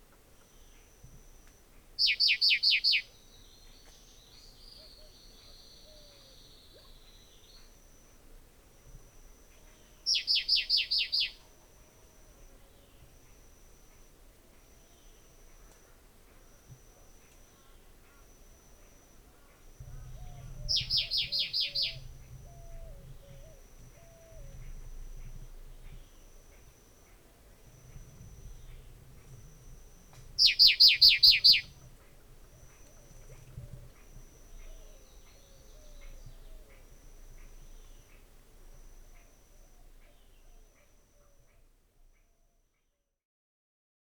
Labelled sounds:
Mangrove Vireo (Vireo pallens)
- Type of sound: call